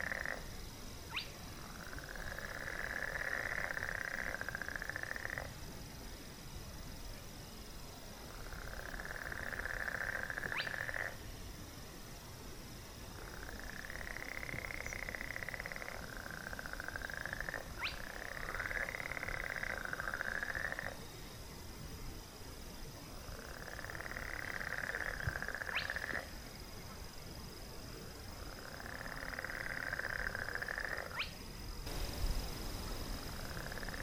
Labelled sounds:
Spotted Crake (Porzana porzana)
- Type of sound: call